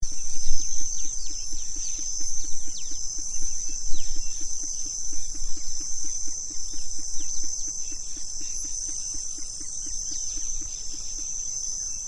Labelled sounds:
Paint-billed Crake (Neocrex erythrops)
- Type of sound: call
- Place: Requena: sendero a Contamanía, Peru
- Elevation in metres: 100
- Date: 2014-09-22 08:50
- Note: Thumping calls. Recorded after playback of songs of both Neocrex erythrops and (previously) Laterallus fasciatus, as well as rebound-playback of the vocalizing individual. The previous day, I flushed a crake at this location that I identified in the field as Neocrex erythrops on the basis of bright red legs, black-and-white barred flanks, yellow on the distal portion of the bill, olive-gray to gray back and head with darker underparts, and size and bill length too small for Pardirallus. Habitat was seasonally flooded (currently dry) watermelon field well overgrown with 50-100 cm grass and forbs on high restinga. A mostly-dry lakebed with some standing water was ~100 meters away. Sky: overcast